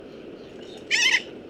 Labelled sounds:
Sooty Tern (Onychoprion fuscatus)
- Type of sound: flight call
- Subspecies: oahuensis
- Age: adult
- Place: Hikueru, Îles Tuamotu, Îles Tuamotu-Gambier, France
- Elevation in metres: -150
- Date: 2021-01-25 16:00